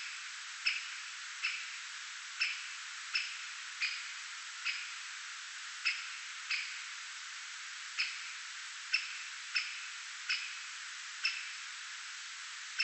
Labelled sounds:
Great Spotted Woodpecker (Dendrocopos major)
- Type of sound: call